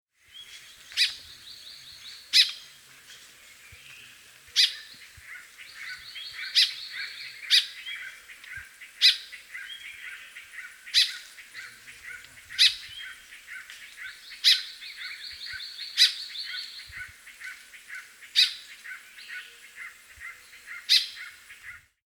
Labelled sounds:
Crimson-backed Tanager (Ramphocelus dimidiatus)
- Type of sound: call
- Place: Mana Dulce, Cundinamarca, Colombia
- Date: 2010-01-04 15:30